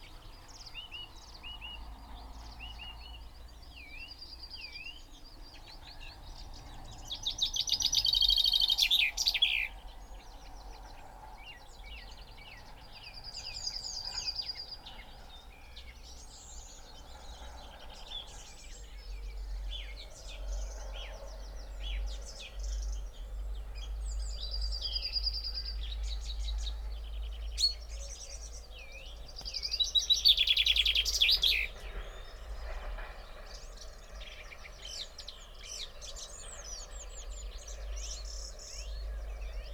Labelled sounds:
Common Chaffinch (Fringilla coelebs)
- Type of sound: song